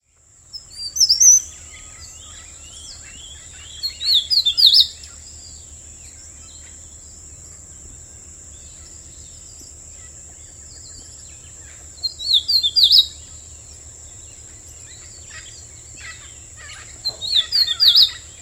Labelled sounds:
Isthmian Wren (Cantorchilus elutus)
- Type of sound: song
- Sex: female
- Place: Ammo Dump Ponds, Colon Province, Panama
- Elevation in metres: 30
- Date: 2018-07-11 06:00
- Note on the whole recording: Natural song, given from trees along road